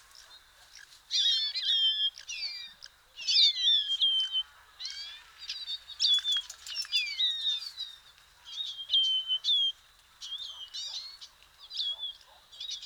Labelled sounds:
Lesser Goldfinch (Spinus psaltria)
- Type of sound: call